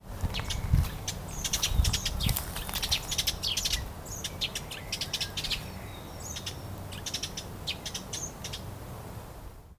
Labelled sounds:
Eurasian Tree Sparrow (Passer montanus)
- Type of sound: call
- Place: Turku, Southwest Finland, Finland
- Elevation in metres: 20
- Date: 2021-05-30 12:24